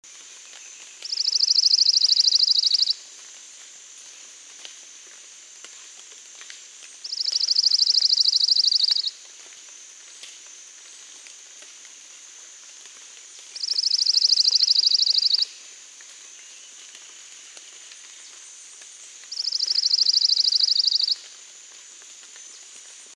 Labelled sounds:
Tooth-billed Wren (Odontorchilus cinereus)
- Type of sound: song
- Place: Pousada Thaimaçu. Rio São Benedito, Brazil
- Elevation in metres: 170
- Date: 2003-04-11 07:07
- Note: Terra firme forest - singing in 40 m high emergent